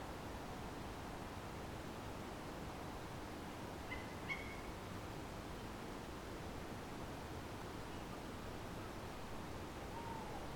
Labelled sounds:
Tawny Owl (Strix aluco)